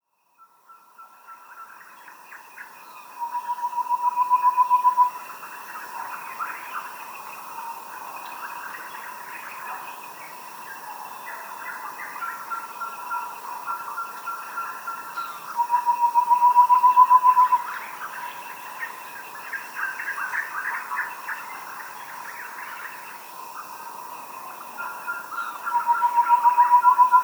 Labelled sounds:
Blue-headed Crested Flycatcher (Trochocercus nitens)
- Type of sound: song
- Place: Gola Rainforest NP, Sierra Leone
- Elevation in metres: 280
- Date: 2023-02-04 07:11